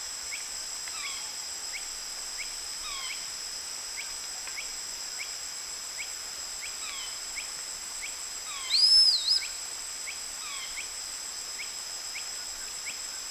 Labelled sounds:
Double-toothed Kite (Harpagus bidentatus)